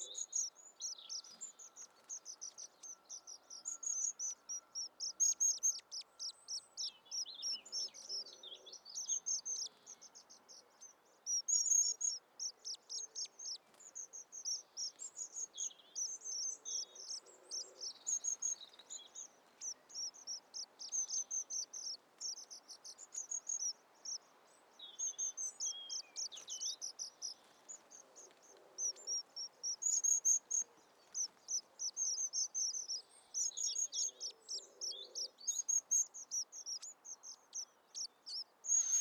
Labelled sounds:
Long-tailed Tit (Aegithalos caudatus)